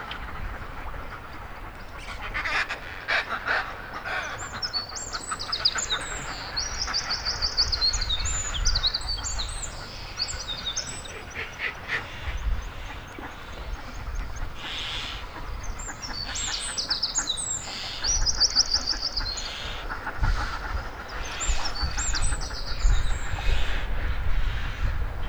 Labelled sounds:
Eurasian Wren (Troglodytes troglodytes)
- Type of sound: song